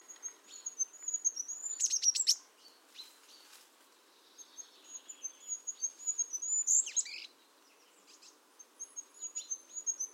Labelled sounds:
Goldcrest (Regulus regulus)
- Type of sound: song
- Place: Verona (near Novaglie), Verona, Veneto, Italy
- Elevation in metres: 260
- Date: 2015-02-28 09:30